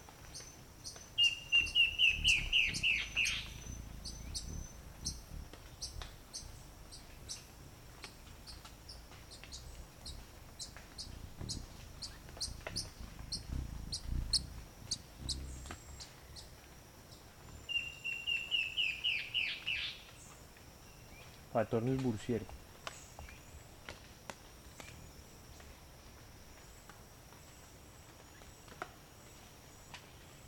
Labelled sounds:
Guianan Warbling Antbird (Hypocnemis cantator)